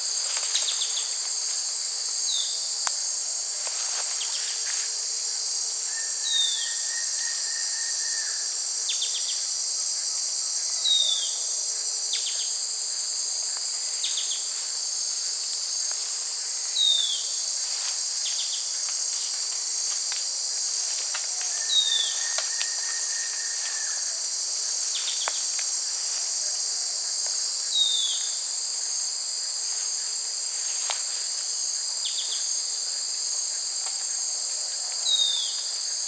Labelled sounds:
White-plumed Antbird (Pithys albifrons)
- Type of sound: call, song
- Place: Parque Nacional Yasuní, Orellana, Ecuador
- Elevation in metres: 240
- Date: 2019-07-05 08:30